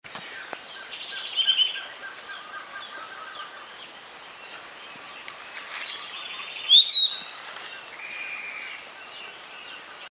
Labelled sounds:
Piratic Flycatcher (Legatus leucophaius)
- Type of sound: song
- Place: Rio Teles Pires. Ilha Ariosto, Brazil
- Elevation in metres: 240
- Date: 2018-08-29 08:00
- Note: About 30ft away in old mango orchard with open grassy areas nearby